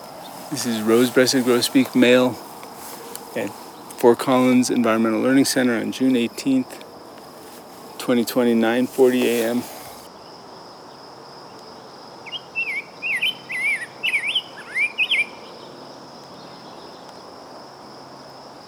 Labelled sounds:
Rose-breasted Grosbeak (Pheucticus ludovicianus)
- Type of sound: song
- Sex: male
- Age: adult
- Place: Fort Collins, Larimer County, Colorado, United States
- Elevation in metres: 1500
- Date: 2020-06-18 09:40